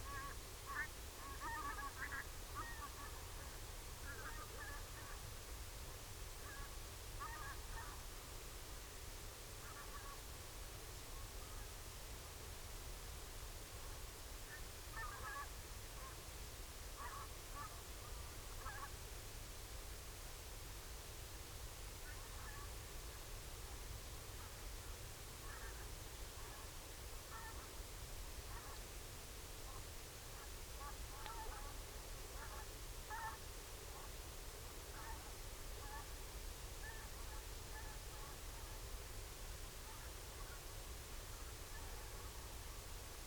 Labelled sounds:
Pink-footed Goose (Anser brachyrhynchus)
- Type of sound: nocturnal flight call